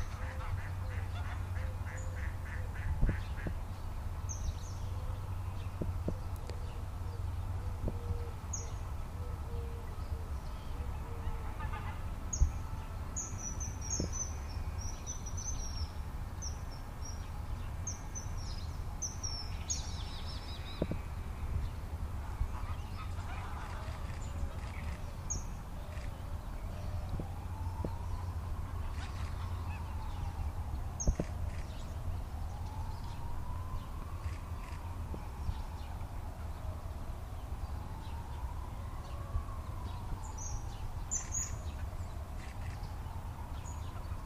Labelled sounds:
Common Kingfisher (Alcedo atthis)